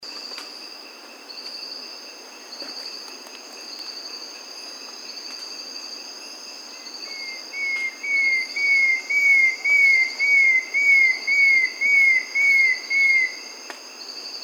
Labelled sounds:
Black-throated Antshrike (Frederickena viridis)
- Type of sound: song
- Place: Brownsberg, Suriname
- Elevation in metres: 450
- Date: 2011-03-17 07:55
- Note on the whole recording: Response to playback (same bird as last cut); perched 1-2m up off forest floor downslope. Semi-open understory near collapsed vine tangle. Young male. Photo: